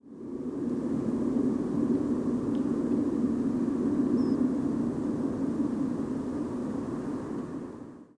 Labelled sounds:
Tree Pipit (Anthus trivialis)
- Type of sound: flight call
- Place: Chesterton, Cambridge, United Kingdom
- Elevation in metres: 10
- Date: 2018-09-13 02:23